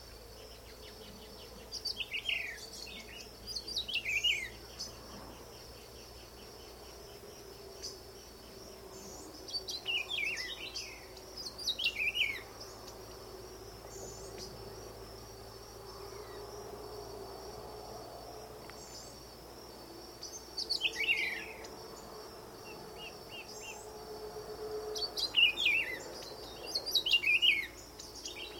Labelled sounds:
Buff-throated Saltator (Saltator maximus)
- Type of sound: song
- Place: Rosário Oeste, Mato Grosso, Brazil
- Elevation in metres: 200
- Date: 2013-08-01 08:00